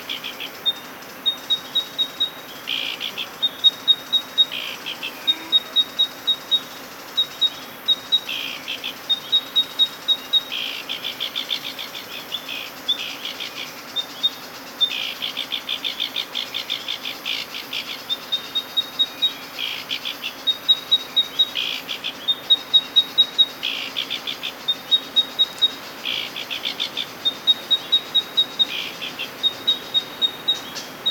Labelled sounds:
Sharpe's Akalat (Sheppardia sharpei)
- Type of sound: alarm call